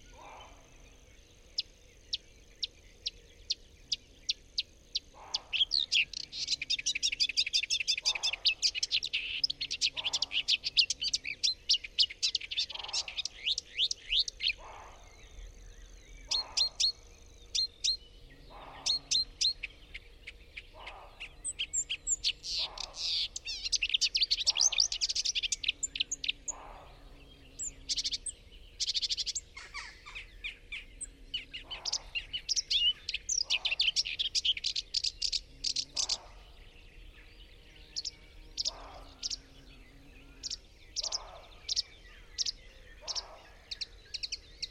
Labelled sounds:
Marsh Warbler (Acrocephalus palustris)
- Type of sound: song